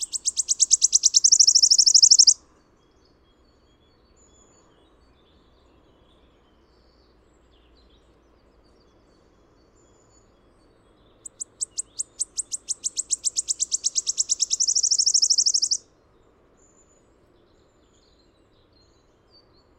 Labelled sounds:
Wood Warbler (Phylloscopus sibilatrix)
- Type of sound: song